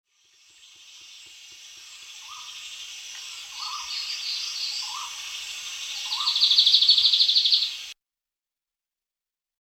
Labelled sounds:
Hume's Treecreeper (Certhia manipurensis)
- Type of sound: song
- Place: Mount Lang Bian, Vietnam
- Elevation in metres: 2500